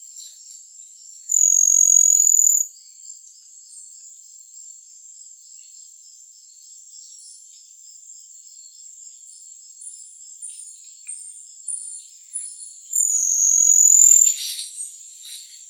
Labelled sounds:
Golden-crowned Spadebill (Platyrinchus coronatus)
- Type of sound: song
- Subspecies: superciliaris
- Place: Luis Vargas Torres (Cab. en Playa de Oro) (near Playa de Oro), Eloy Alfaro, Esmeraldas, Ecuador
- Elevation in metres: 90
- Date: 2019-11-07 11:30